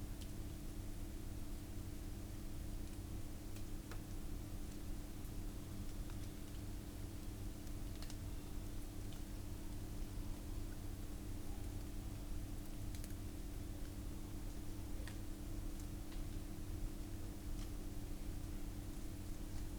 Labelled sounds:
Tawny Owl (Strix aluco)
- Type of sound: call